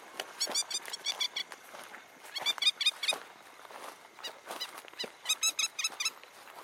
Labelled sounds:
African Wattled Lapwing (Vanellus senegallus)
- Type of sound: call
- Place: Choma, Choma, Southern Province, Zambia
- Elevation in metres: 1400
- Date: 2016-12-14 16:00
- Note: Bird seen calling in short grasslands in summer